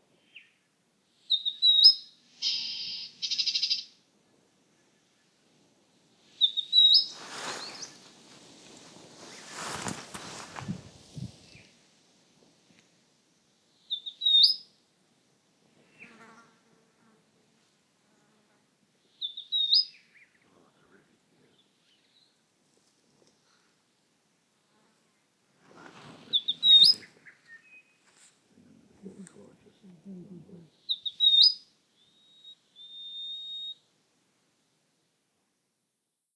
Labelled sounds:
Southern Scrub Robin (Drymodes brunneopygia)
- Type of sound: song